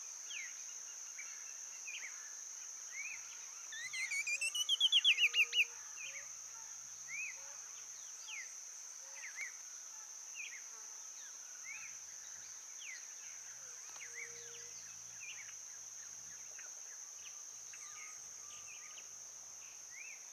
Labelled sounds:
Green-backed Becard (Pachyramphus viridis)
- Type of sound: call, subsong
- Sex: male
- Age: adult
- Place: San Ramon (near San Ramón), Mamore, Beni Department, Bolivia
- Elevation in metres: 140
- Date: 2022-04-16 8:31